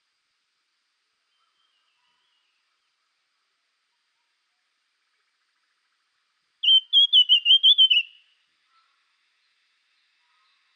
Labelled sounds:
Dusky Fulvetta (Schoeniparus brunneus)